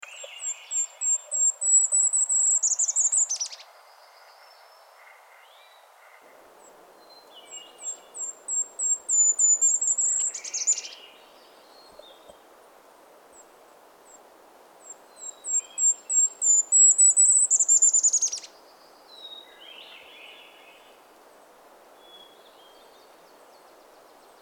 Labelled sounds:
Golden-crowned Kinglet (Regulus satrapa)
- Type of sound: song
- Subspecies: olivaceus
- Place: Keenes Horse Camp/ Muddy Meadows Area, Skamania County, Washington, United States
- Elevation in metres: 1300
- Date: 2015-06-17 10:44
- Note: Probably same bird as XC269231